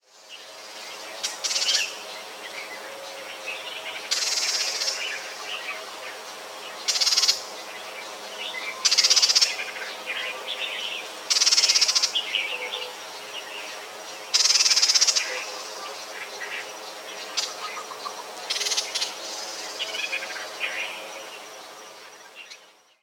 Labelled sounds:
Thick-billed Warbler (Arundinax aedon)
- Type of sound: call
- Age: adult
- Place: Hlawgar, Satthwadaw, Yangon Region, Myanmar
- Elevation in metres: 40
- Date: 2019-01-26 08:00